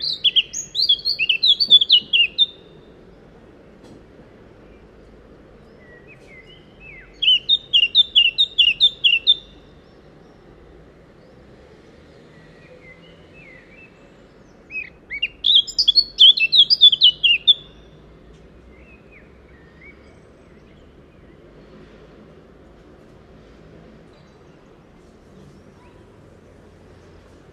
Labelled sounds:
Eurasian Blackcap (Sylvia atricapilla)
- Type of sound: song